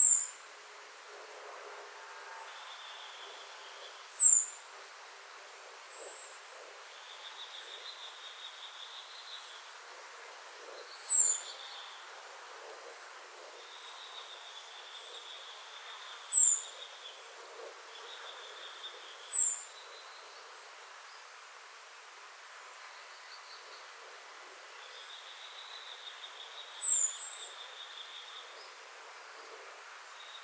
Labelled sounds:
Yellowhammer (Emberiza citrinella)